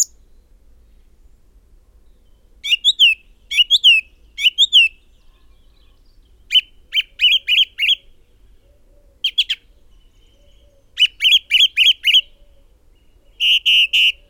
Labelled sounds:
Song Thrush (Turdus philomelos)
- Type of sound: song